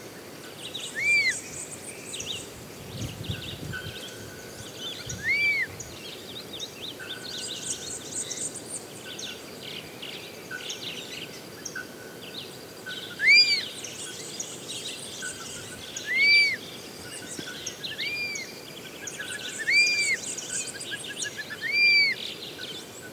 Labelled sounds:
Black Hawk-Eagle (Spizaetus tyrannus)
- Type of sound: flight call
- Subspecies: tyrannus
- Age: adult
- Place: Rio Bonito de Baixo - Nova Friburgo - RJ, Brazil
- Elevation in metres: 800
- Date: 2021-10-14 09:00